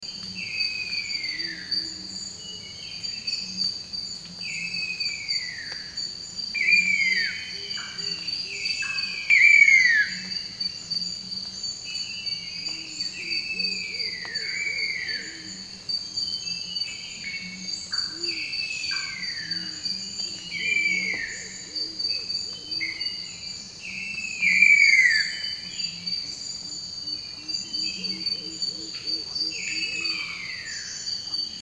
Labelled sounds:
Great Eared Nightjar (Lyncornis macrotis)
- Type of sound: song
- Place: Kulawi, Sulawesi, Indonesia
- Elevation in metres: 1030
- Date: 2009-10-05 05:28